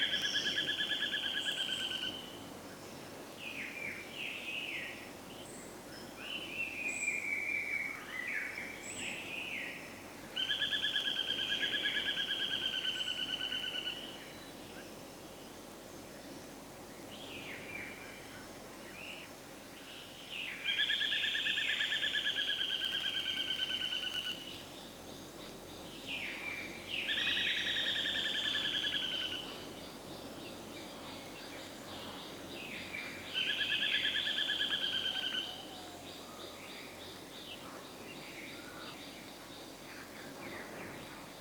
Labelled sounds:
Spot-throated Flameback (Dinopium everetti)
- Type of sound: call